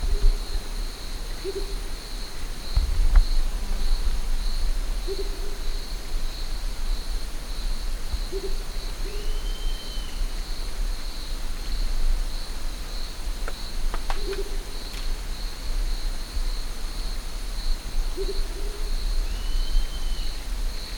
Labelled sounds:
Rufous Motmot (Baryphthengus martii)
- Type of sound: call, song
- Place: Orquidea del Manu, Abuná, Departamento de Pando, Bolivia
- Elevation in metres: 140
- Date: 2021-10-04 10:44
- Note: In tall piso firme forest, close to small stream. Is this Rufous or Amazonian Motmot? For me it remains difficult how to identify them on sound